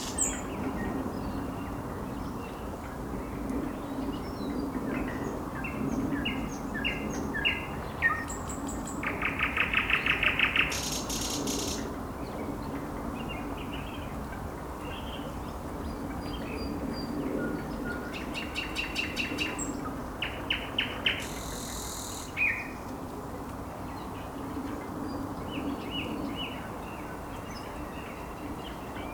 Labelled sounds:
Thrush Nightingale (Luscinia luscinia)
- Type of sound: song